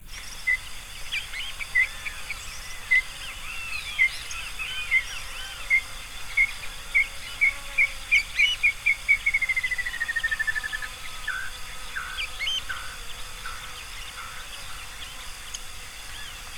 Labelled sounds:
Small-billed Tinamou (Crypturellus parvirostris)
- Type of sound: song
- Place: Carajás, Salobo area, Pará, Brazil
- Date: 2005-01-17 06:00
- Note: ID certainty 100%. (Archiv. tape 355 side A track 11 seq. A)